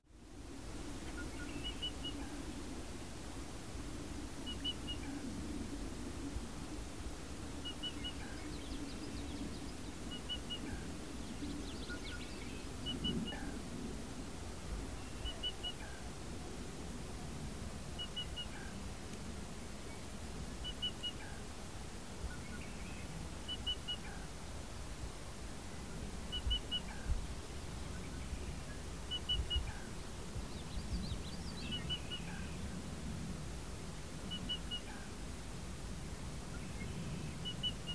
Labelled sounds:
Black Rail (Laterallus jamaicensis)
- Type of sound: song
- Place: JJ & CR16, Bent County, Colorado, United States
- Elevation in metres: 1200
- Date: 2016-05-08 20:26
- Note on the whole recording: Large cattail marsh with many birds. Two Black Rails were singing but a long way off